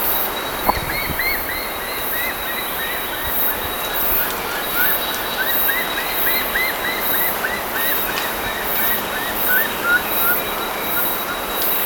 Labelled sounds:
Crowned Eagle (Stephanoaetus coronatus)
- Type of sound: song
- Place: Vikongwa camp and general area, Ndundulu, Udzungwa Mts, Tanzania
- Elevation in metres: 1385
- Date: 2018-11-03 12:46